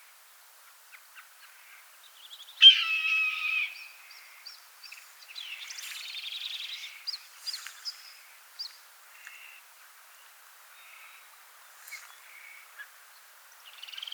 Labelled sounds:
Red-tailed Hawk (Buteo jamaicensis)
- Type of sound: flight call